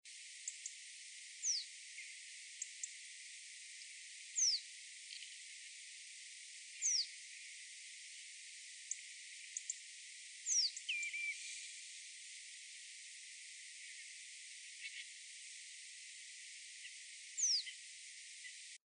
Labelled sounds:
Common Reed Bunting (Emberiza schoeniclus)
- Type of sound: call
- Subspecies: schoeniclus
- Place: Druridge Pools, Northumberland, United Kingdom
- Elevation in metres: 2
- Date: 2010-11-28 10:00